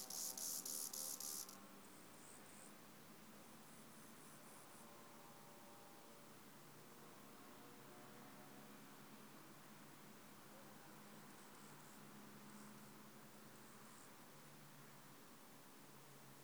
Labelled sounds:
Chorthippus mollis
- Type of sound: calling song